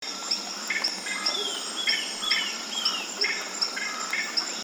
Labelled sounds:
Chestnut-crowned Becard (Pachyramphus castaneus)
- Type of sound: song
- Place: Cujubim, Rondônia, Brazil
- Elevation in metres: 110
- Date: 2014-11-27 09:00
- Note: FCF1253 - Fonoteca Casa da Floresta